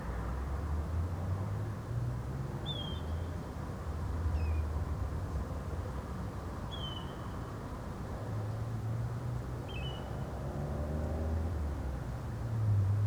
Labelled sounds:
European Golden Plover (Pluvialis apricaria)
- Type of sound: call, flight call, nocturnal flight call
- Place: Arrondissement de la Rochelle (near Saint-Xandre), Charente-Maritime, Nouvelle-Aquitaine, France
- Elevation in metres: 20
- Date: 2024-02-15 06:05